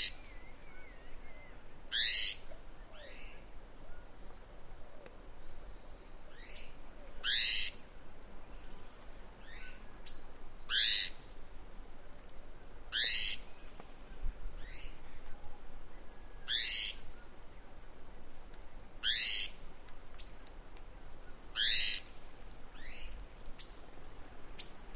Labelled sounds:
Lesser Kiskadee (Philohydor lictor)
- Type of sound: call